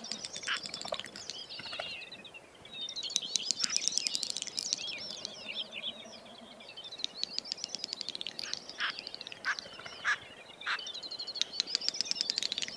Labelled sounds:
Great Snipe (Gallinago media)
- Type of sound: lekking display mail